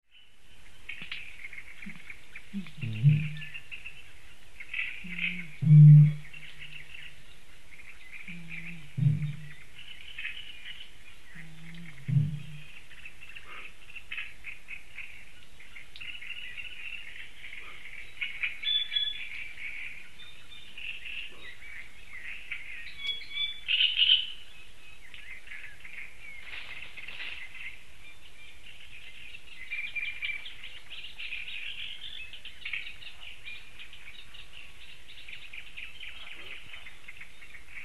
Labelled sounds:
Eurasian Bittern (Botaurus stellaris)
- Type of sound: song
- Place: Pūre parish, Tukums Municipality, Latvia
- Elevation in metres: 50
- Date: 2016-05-24 22:34